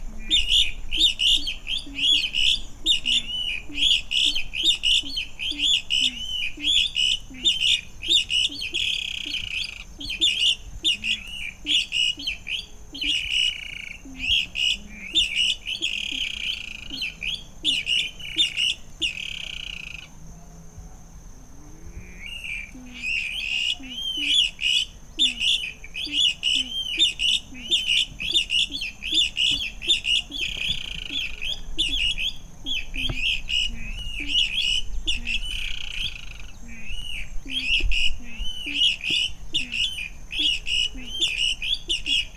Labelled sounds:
Plumbeous Rail (Pardirallus sanguinolentus)
- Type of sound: duet, song
- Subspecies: zelebori
- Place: Rio João Mendes, Niterói, Rio de Janeiro, Brazil
- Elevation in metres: 0
- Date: 2020-01-20 17:30